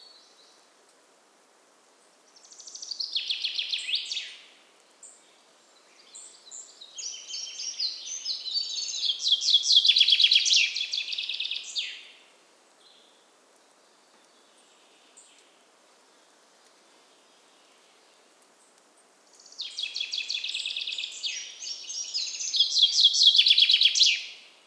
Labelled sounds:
Common Chaffinch (Fringilla coelebs)
- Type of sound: song